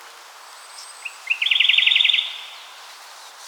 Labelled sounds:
Radde's Warbler (Phylloscopus schwarzi)
- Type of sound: song
- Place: Irkutsky District, Irkutsk Oblast, Russian Federation
- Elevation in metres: 550
- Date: 2019-06-16 18:00